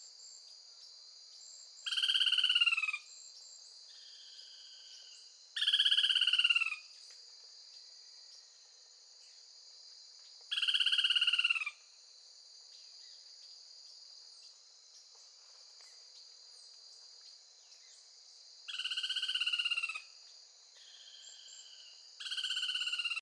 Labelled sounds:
Chestnut-crowned Foliage-gleaner (Automolus rufipileatus)
- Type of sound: call